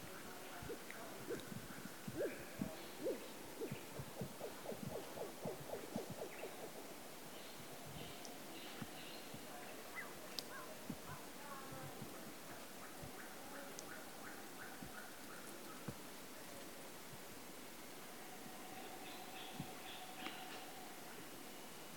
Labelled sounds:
Mottled Owl (Strix virgata)
- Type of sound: song
- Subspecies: squamulata
- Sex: female, male
- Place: REMM-- El Chalate Grande, Sonora, MX, Mexico
- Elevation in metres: 650
- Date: 2014-12-14 06:30
- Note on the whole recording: Duetting pair, with a third hooting in the background. At the bottom of a canyon in lush tropical deciduous forest. Morning twilight - getting light enough to see, but still stars in the sky